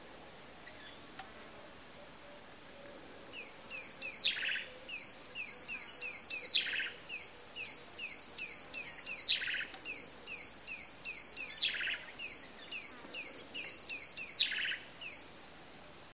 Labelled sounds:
Rattling Cisticola (Cisticola chiniana)
- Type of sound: song
- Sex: male
- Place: Choma, Southern, Zambia
- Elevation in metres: 1400
- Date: 2015-02-10 08:30
- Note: Bird calling from dense undergrowth of miombo woodland